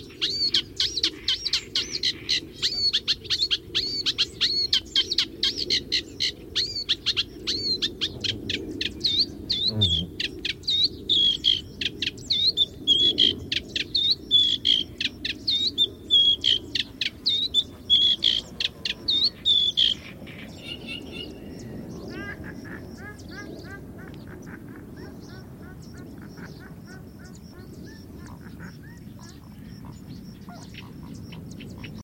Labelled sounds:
African Reed Warbler (Acrocephalus baeticatus)
- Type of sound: song